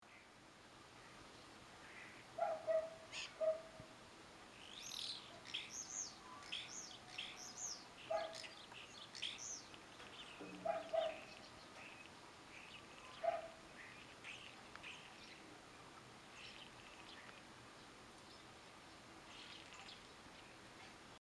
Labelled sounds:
Common Starling (Sturnus vulgaris)
- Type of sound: song
- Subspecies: vulgaris
- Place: Toky, Pidvolochys'kyi district, Ternopil's'ka oblast, Ukraine
- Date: 2020-03-24 09:00